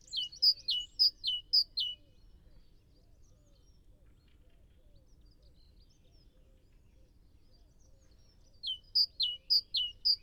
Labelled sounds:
Great Tit (Parus major)
- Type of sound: call